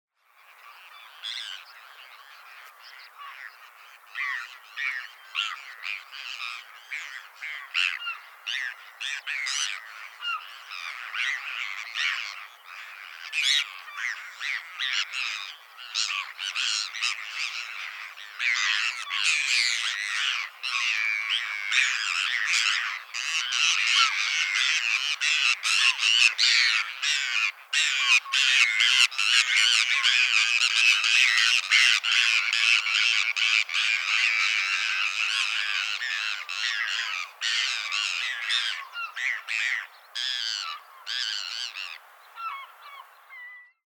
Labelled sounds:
Bonaparte's Gull (Chroicocephalus philadelphia)
- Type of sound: flight call
- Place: Parsons Beach Rd, Kennebunk, Maine, United States
- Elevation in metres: 0
- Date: 2012-05-18 15:48
- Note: flock flying over the inlet